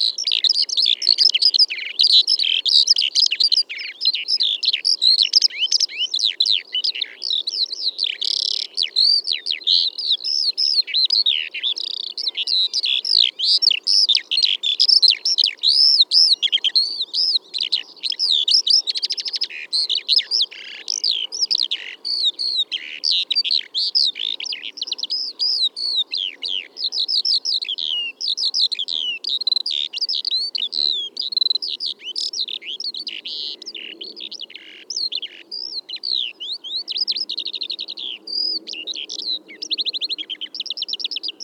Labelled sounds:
Eurasian Skylark (Alauda arvensis)
- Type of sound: song